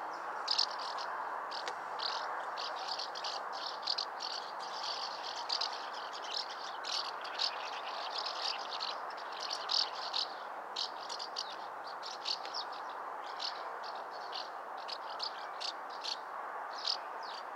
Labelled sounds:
Common House Martin (Delichon urbicum)
- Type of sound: flight call